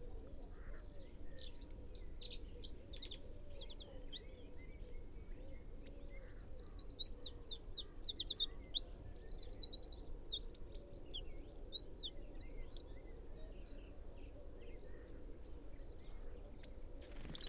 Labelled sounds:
Eurasian Wren (Troglodytes troglodytes)
- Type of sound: song